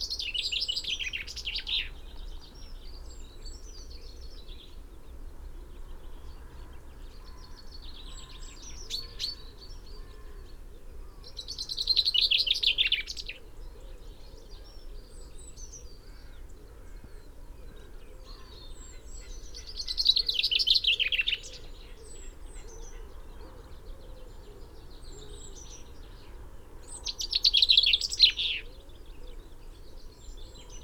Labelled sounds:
Common Chaffinch (Fringilla coelebs)